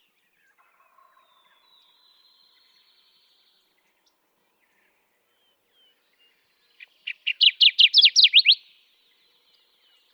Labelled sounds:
Kirtland's Warbler (Setophaga kirtlandii)
- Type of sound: song